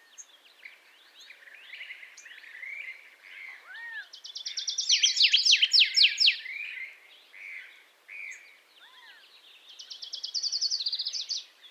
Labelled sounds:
Canyon Towhee (Melozone fusca)
- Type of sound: song